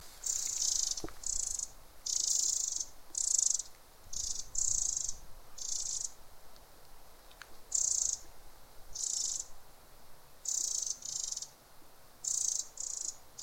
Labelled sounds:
Eurasian Wren (Troglodytes troglodytes)
- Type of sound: call
- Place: La Faute-sur-Mer, Vendée, Pays de la Loire, France
- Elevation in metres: 0
- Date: 2020-01-11 15:30